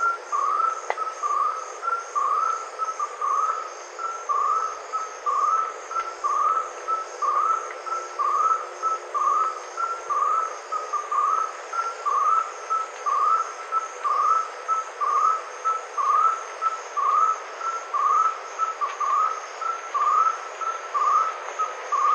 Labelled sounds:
Chestnut-headed Crake (Rufirallus castaneiceps)
- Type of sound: song